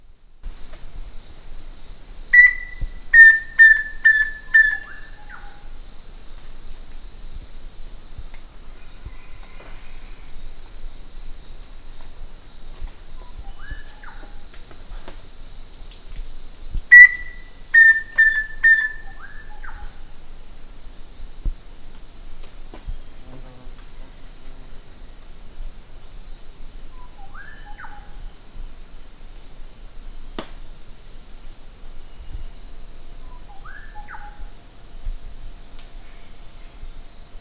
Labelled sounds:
Black-faced Antthrush (Formicarius analis)
- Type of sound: song
- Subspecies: saturatus
- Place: RNA El Paujil, Serrania de las Quinchas, Santander, Colombia., Colombia
- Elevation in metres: 200
- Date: 2021-08-04 08:30